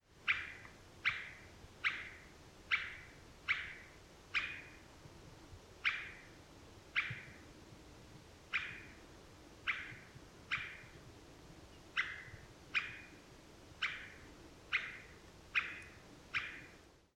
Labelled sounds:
Eurasian Three-toed Woodpecker (Picoides tridactylus)
- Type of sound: call
- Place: Stor-Bränntjärnmyran, Vindeln Municipality, Västerbottens län, Sweden
- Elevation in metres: 220
- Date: 2020-11-24 09:00